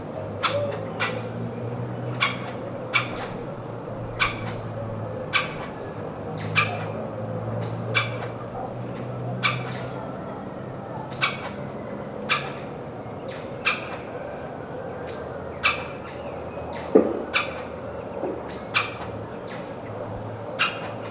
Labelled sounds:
Velasquez's Woodpecker (Melanerpes santacruzi)
- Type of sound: call
- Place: Xalapa Enríquez, Xalapa, Veracruz, Mexico
- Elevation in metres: 1400
- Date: 2016-08-05 08:00
- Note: Periurban area near to parque El Haya. Code: XALAPA2570Melanerpes aurifrons